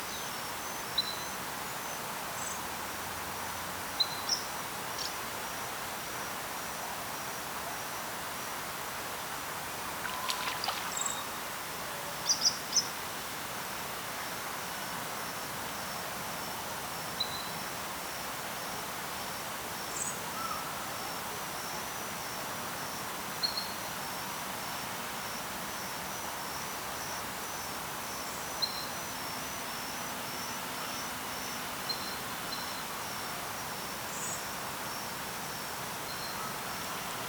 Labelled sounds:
Little Grebe (Tachybaptus ruficollis)
- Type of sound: call
- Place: Mata Nacional das Dunas de Vila Real de Santo António (near Vila Real de Santo António), Vila Real de Santo António, Faro, Portugal
- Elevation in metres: 0
- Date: 2019-10-13 18:45